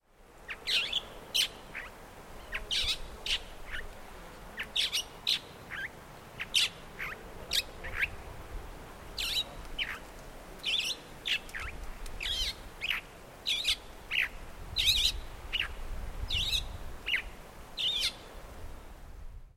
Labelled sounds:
San Cristobal Mockingbird (Mimus melanotis)
- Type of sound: song
- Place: Cerro Brujo beach, Ecuador
- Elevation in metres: 0
- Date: 2016-08-02 08:00
- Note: Bird singing from dune scrub on beach at Cerro Brujo